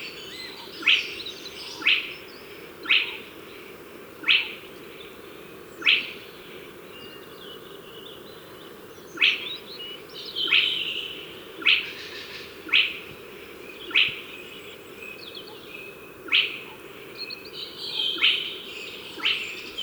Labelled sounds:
Spotted Crake (Porzana porzana)
- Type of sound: song